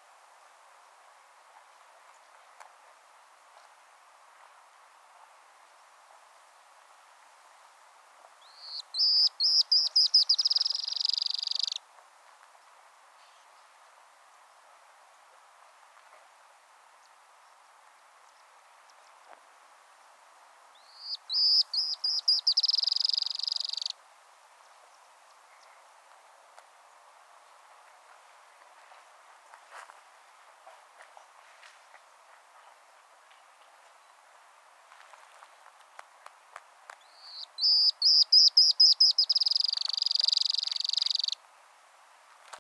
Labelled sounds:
Scribble-tailed Canastero (Asthenes maculicauda)
- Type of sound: song